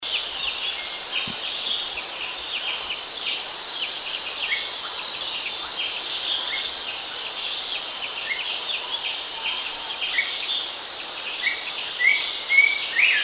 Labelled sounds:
Long-billed Bernieria (Bernieria madagascariensis)
- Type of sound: call, song
- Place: Chez Arol, Masoala NP, Madagascar
- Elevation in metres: 200
- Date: 2013-12-06 09:00